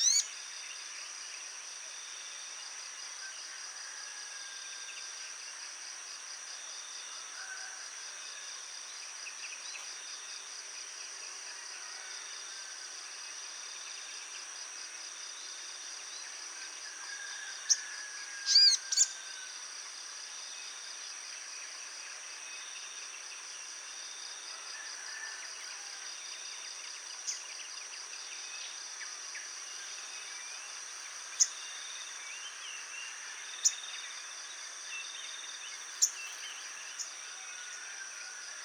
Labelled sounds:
Olive-backed Sunbird (Cinnyris jugularis)
- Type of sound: song